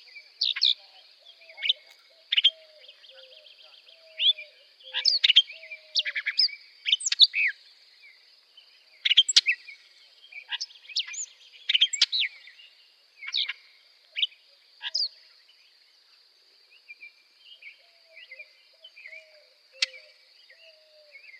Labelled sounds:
Hooded Oriole (Icterus cucullatus)
- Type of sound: dawn song